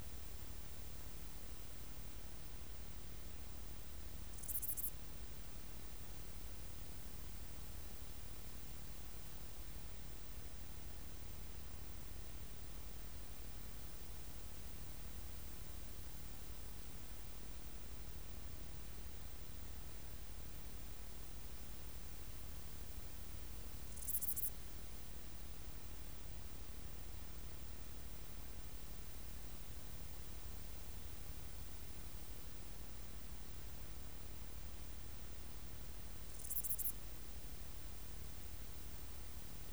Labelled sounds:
Zapatero's Saddle Bush-cricket (Albarracinia zapaterii)
- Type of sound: calling song
- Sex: male
- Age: adult
- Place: Teruel, Sierra de Penaroya, Spain
- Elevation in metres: 1900
- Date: 1980-10-03
- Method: studio recording
- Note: Filename: edza8010_125.wav; light: position-detection lamp; tape no.: R80-6